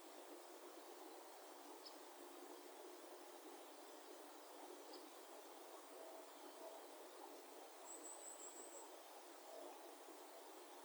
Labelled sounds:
Goldcrest (Regulus regulus)